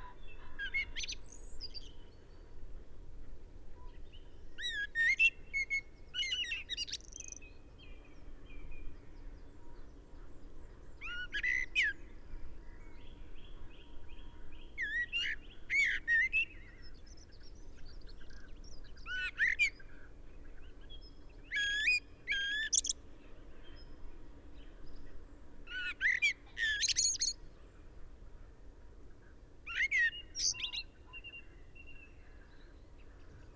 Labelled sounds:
Common Blackbird (Turdus merula)
- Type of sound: song